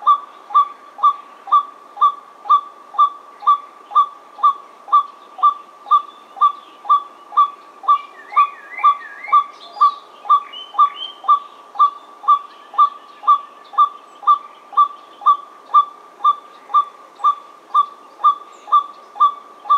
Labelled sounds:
White-breasted Waterhen (Amaurornis phoenicurus)
- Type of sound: call